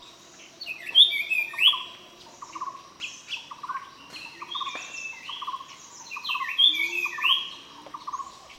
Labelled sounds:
Mountain Fulvetta (Alcippe peracensis)
- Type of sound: call, song
- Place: Fraser's Hill, Pahang, Malaysia
- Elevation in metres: 1200
- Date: 2012-10-26 08:30